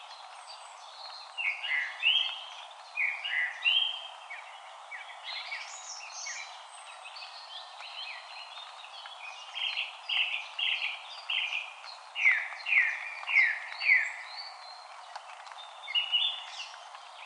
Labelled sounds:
Song Thrush (Turdus philomelos)
- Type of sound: song